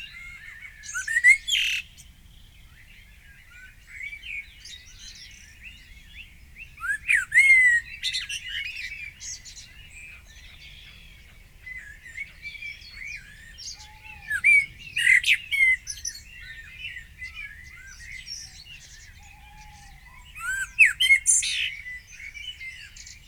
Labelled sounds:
Common Blackbird (Turdus merula)
- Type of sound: song